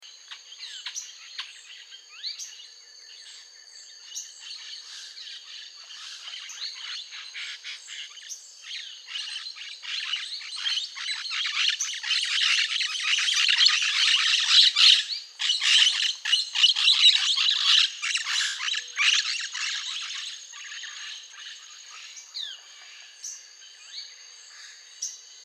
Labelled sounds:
Blue-headed Parrot (Pionus menstruus)
- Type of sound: call
- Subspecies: menstruus
- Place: RN Chuchini, Beni Department, Bolivia
- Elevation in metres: 150
- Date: 2021-11-10 05:50